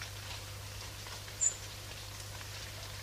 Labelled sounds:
European Robin (Erithacus rubecula)
- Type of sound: nocturnal flight call
- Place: Pléhédel, Côtes-d'Armor, Bretagne, France
- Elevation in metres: 90
- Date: 2020-10-14 04:30